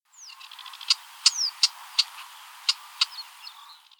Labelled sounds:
Sedge Warbler (Acrocephalus schoenobaenus)
- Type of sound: call
- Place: Fuhlensee, Dithmarschen, Schleswig-Holstein, Germany
- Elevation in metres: 0
- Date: 2011-04-23
- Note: in reeds near partly uncultivated pastures